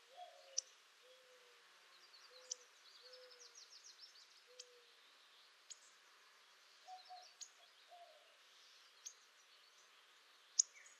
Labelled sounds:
Vermilion Flycatcher (Pyrocephalus obscurus)
- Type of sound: call